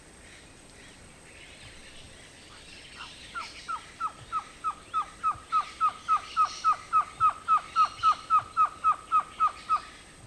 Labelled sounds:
Green-backed Trogon (Trogon viridis)